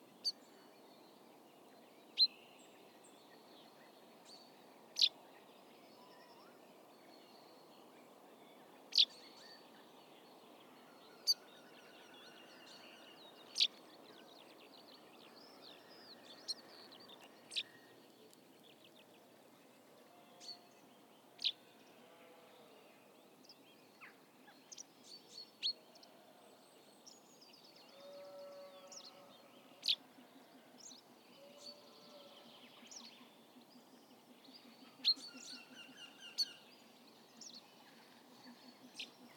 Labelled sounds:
Common Chaffinch (Fringilla coelebs)
- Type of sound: call
- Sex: male
- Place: Häggholmen, Västmanland, Sweden
- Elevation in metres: 10
- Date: 2015-04-22 06:52
- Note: Three types of calls from a male on low height in a tree and on the ground